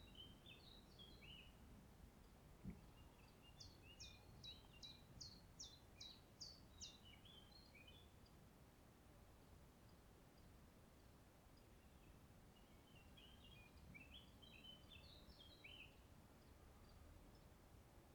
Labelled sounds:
Common Chiffchaff (Phylloscopus collybita)